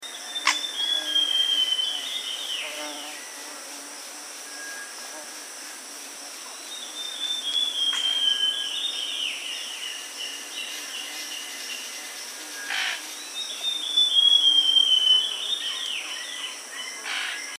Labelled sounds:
Peruvian Recurvebill (Syndactyla ucayalae)
- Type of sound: call
- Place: Oceania, Madre de Dios, Peru
- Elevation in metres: 250
- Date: 2009-10-30 10:00